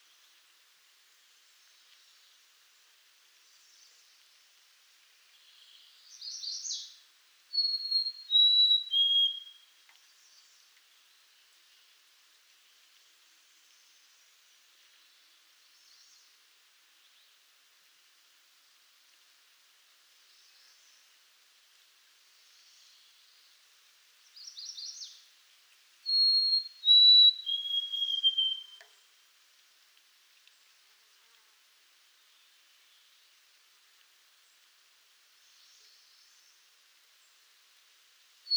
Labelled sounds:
White-throated Sparrow (Zonotrichia albicollis)
- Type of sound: song